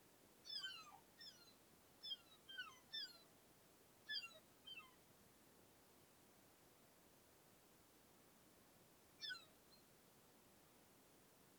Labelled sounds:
European Herring Gull (Larus argentatus)
- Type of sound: alarm call, call, flight call
- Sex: female, male
- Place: Saint-Pierre-Quiberon, Morbihan, Bretagne, France
- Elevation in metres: 10
- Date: 2019-12-28 15:30
- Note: A couple calling from an electric pylon then fly away